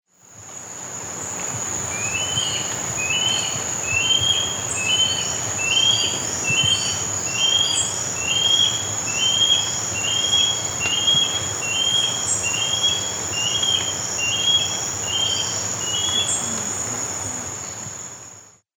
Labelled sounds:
Semiplumbeous Hawk (Leucopternis semiplumbeus)
- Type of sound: song, long song
- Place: Esmeraldas: Gualpi de Ónzole, Río Ónzole, Ecuador
- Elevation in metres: 120
- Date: 1999-06-08